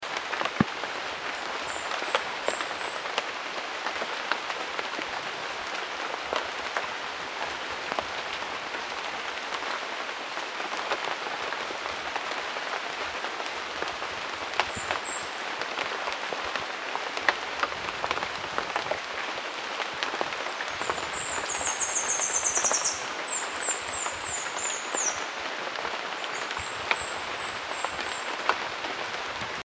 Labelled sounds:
Tepui Whitestart (Myioborus castaneocapilla)
- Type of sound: song
- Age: adult
- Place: Uiramutã, State of Roraima, Brazil
- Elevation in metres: 1600
- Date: 2019-12-13 07:00